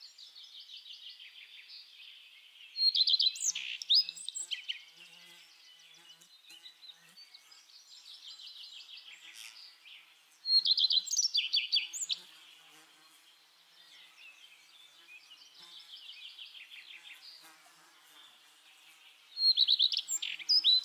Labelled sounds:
Common Redstart (Phoenicurus phoenicurus)
- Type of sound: song